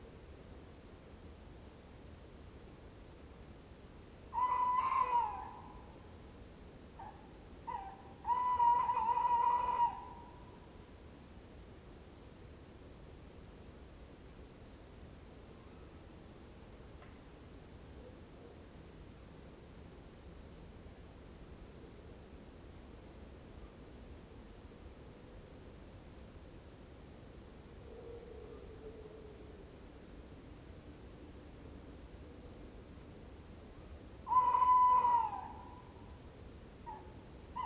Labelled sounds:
Tawny Owl (Strix aluco)
- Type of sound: call, song
- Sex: male
- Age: adult
- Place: Bratislava, Bratislava IV, Bratislava Region, Slovakia
- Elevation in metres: 480
- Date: 2017-02-01 20:00
- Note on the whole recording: beech forest, probably two males